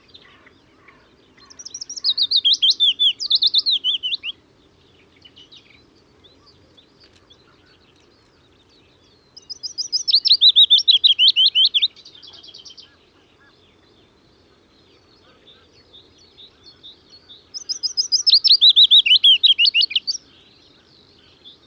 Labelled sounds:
Willow Warbler (Phylloscopus trochilus)
- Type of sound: song
- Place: Rødbyhavn, Denmark
- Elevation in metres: 0
- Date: 2009-05-02 08:44